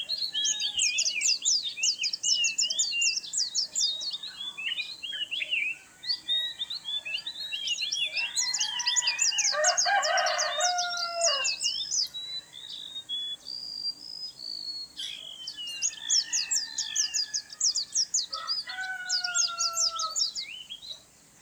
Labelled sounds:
Lowland White-eye (Zosterops meyeni)
- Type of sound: song
- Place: Panan private resort, Philippines
- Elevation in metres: 10
- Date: 2023-03-31 05:46
- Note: During a morning walk around the area. Recorded in a small village with scattered small kubos, close to the South china sea. A calm morning with clear skies and nice 20C temp. Bird, probably a Zosterops of some sort, was singing from a dense tree canopy in a garden. Lowland white-eye (Zosterops meyeni) is abundant in the area but I don't think I ever heard them singing. Edit: confirmed Lowland